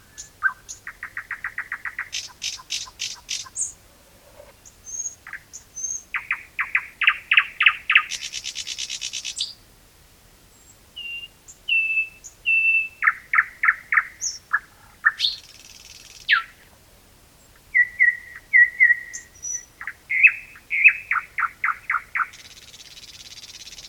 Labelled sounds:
Thrush Nightingale (Luscinia luscinia)
- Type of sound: song